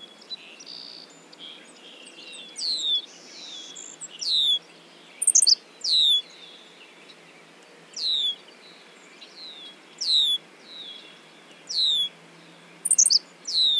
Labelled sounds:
Henslow's Sparrow (Centronyx henslowii)
- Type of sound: song